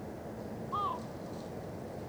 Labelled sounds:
Eurasian Bittern (Botaurus stellaris)
- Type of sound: flight call, nocturnal flight call
- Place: Ambazac, Haute-Vienne, Nouvelle-Aquitaine, France
- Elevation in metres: 400
- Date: 2023-04-10 01:38